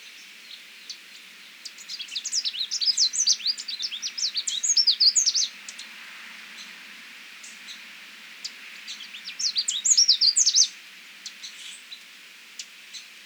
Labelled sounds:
Canada Warbler (Cardellina canadensis)